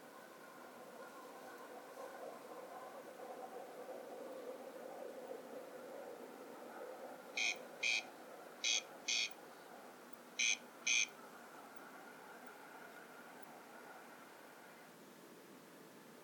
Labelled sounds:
Corn Crake (Crex crex)
- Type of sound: song